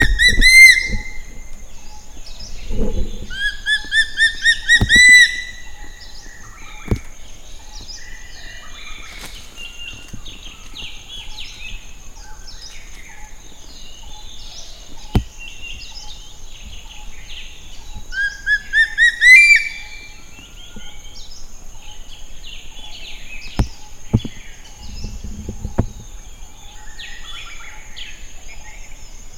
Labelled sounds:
Changeable Hawk-Eagle (Nisaetus cirrhatus)
- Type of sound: i don't know, see remarks below
- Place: Bardia National Park, Bheri, Nepal
- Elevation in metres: 160
- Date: 2018-04-30 10:30
- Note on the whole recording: Driving along the dirt road in Bardiya/ Bardia National Park and suddenly we hear scream very close to us. We stop the jeep and there is a Changable Hawk Eagle sitting in the tree next to us. The bird was sitting on the very thin sprigs/ twigs among the leaves. First I thought the bird was hurt. The Eagle was stumbling around in the leaves. Then it looked like the eagle was eating the leafs on the sprigs/ twigs. Maybe the bird was collecting leafs and small twigs to build a nest. But would it be possible to scream with the mouth full of leafs? At 00:38 we can hear the Eagle taking off flying just above me landing in a tree on the other side of the road. One more call at 00:52 and the Eagle takes off again flying out over the open fields Pictures: Anyone that can tell me what the bird was doing?